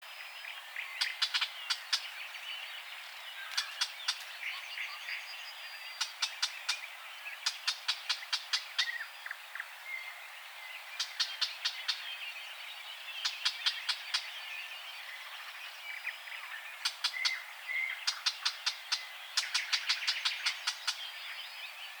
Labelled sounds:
Red-backed Shrike (Lanius collurio)
- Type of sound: alarm call
- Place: Gmina Radzanów (near Gradzanowo Włościańskie), Mława County, Masovian Voivodeship, Poland
- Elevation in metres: 110
- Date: 2013-06-23 04:00